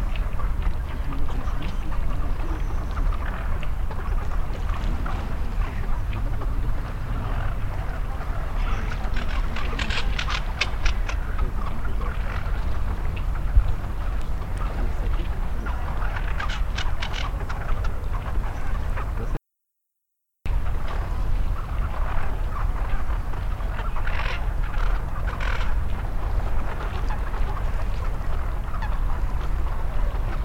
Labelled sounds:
Tufted Duck (Aythya fuligula)
- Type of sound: call